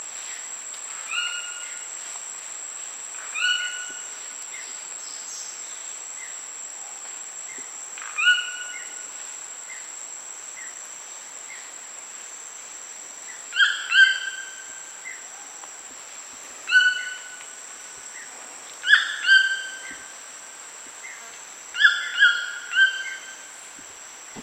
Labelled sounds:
White-throated Toucan (Ramphastos tucanus)
- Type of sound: call
- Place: Kourou, piste de la Montagne Plomb, French Guiana
- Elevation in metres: 10
- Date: 2018-10-14 07:00